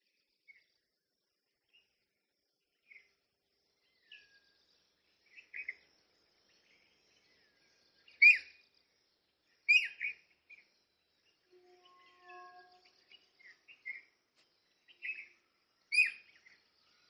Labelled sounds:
Jacobin Cuckoo (Clamator jacobinus)
- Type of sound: song
- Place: BHUSAWAL THERMAL POWER STATION, DEEPNAGAR, India
- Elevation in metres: 220
- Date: 2017-07-10